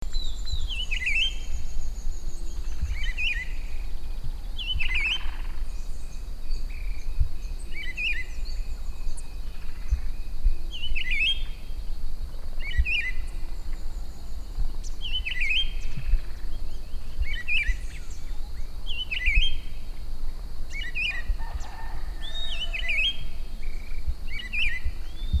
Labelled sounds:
Buff-throated Saltator (Saltator maximus)
- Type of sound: song
- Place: Distrito Metropolitano de Quito, Pichincha, Parroquia Nanegalito, Nueva Granada, Hacienda Los Yumbos, Ecuador
- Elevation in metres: 1600
- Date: 2020-08-14 06:50